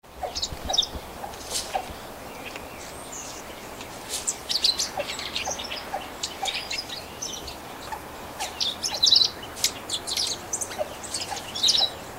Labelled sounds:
Dark-eyed Junco (Junco hyemalis)
- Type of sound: song, short range song
- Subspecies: hyemalis
- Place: Knoxville, Tennessee, United States
- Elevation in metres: 300
- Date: 2013-02-12 12:30